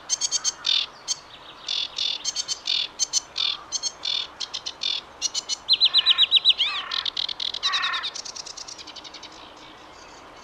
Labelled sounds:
Sedge Warbler (Acrocephalus schoenobaenus)